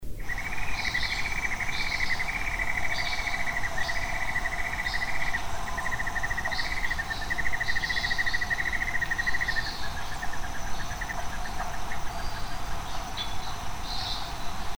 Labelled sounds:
Plain-brown Woodcreeper (Dendrocincla fuliginosa)
- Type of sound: song
- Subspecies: lafresnayei
- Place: Estacion La Pradera (parte alta), Municipio Don Matias, Antioquia, Colombia
- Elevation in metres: 1550
- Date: 2000-06-19 11:10